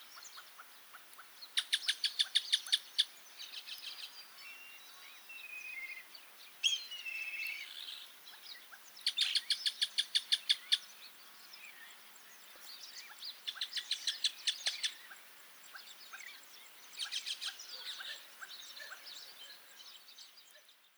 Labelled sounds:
Grey-headed Kingfisher (Halcyon leucocephala)
- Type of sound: song